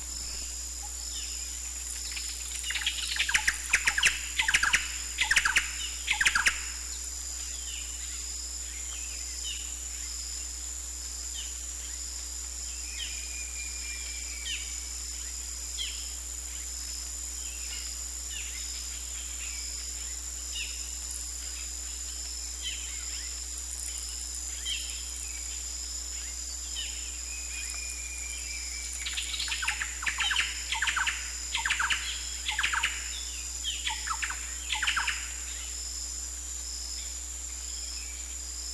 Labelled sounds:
Thrush-like Wren (Campylorhynchus turdinus)
- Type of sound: song